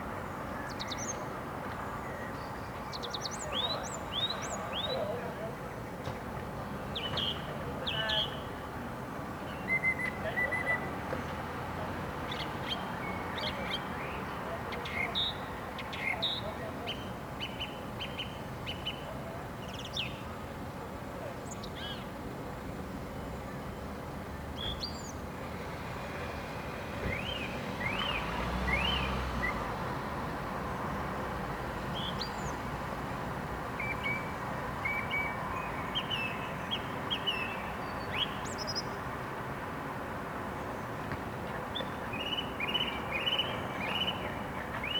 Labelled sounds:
Song Thrush (Turdus philomelos)
- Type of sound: song